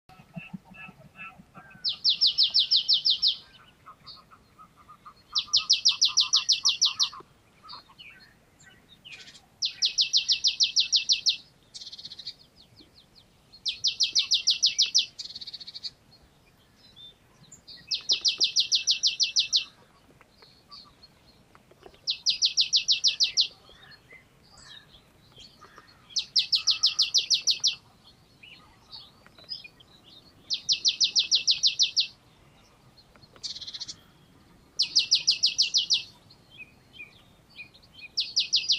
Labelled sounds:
Marsh Tit (Poecile palustris)
- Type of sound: song
- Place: Oder-Spree (near Storkow (Mark)), Brandenburg, Germany
- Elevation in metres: 40
- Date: 2015-04-04 07:15